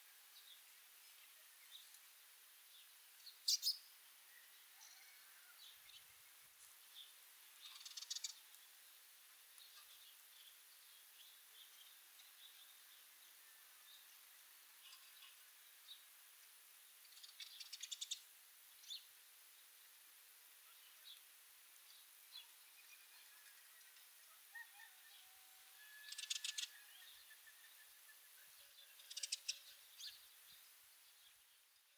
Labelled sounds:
Iago Sparrow (Passer iagoensis)
- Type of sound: call